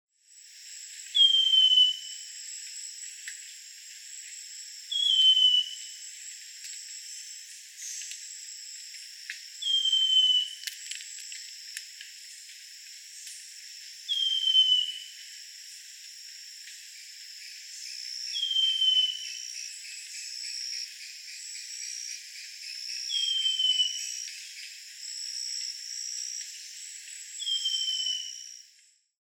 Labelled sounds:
Collared Gnatwren (Microbates collaris)
- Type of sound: song
- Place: Montagne plomb - Petit saut, French Guiana
- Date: 2010-05-22 08:08